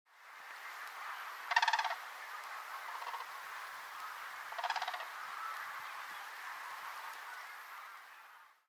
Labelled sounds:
Common Crane (Grus grus)
- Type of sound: flight call
- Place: Saltfjärden, Kirkkonummi, Uusimaa, Finland
- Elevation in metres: 10
- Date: 2015-09-05 15:58